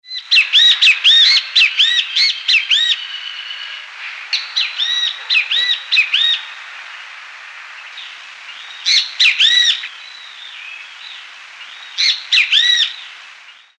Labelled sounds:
Great Kiskadee (Pitangus sulphuratus)
- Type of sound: song
- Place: Buenos Aires-Parque Ameghino, Argentina